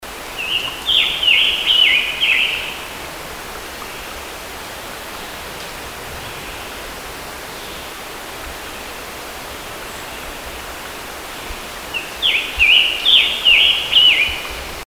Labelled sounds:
Scarlet Tanager (Piranga olivacea)
- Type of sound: song
- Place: White Oak Sinks, Great Smoky Mountains National Park, Tennessee, United States
- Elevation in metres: 500
- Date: 2012-06-13